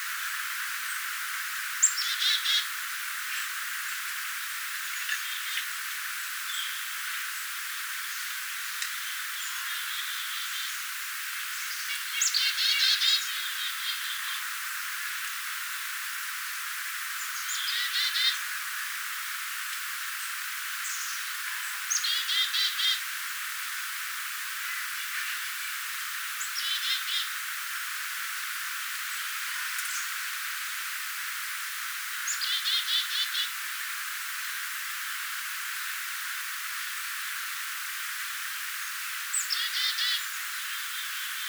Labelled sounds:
Black-capped Chickadee (Poecile atricapillus)
- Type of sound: song